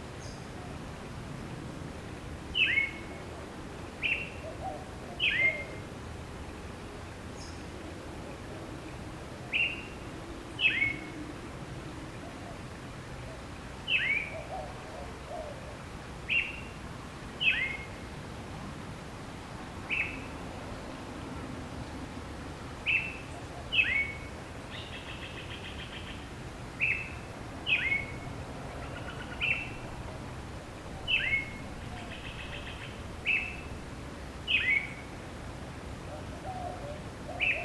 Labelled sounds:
Red-legged Thrush (Turdus plumbeus)
- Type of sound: song